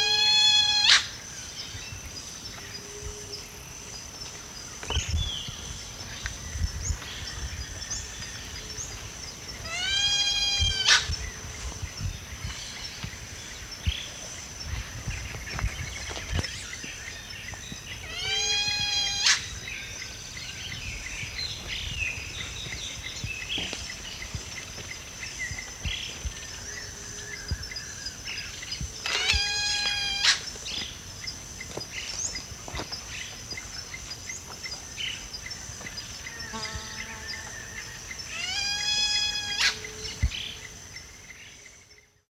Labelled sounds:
Moustached Woodcreeper (Xiphocolaptes falcirostris)
- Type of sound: call